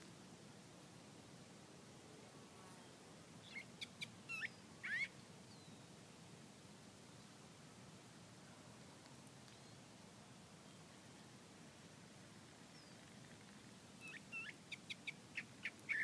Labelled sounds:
California Thrasher (Toxostoma redivivum)
- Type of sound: song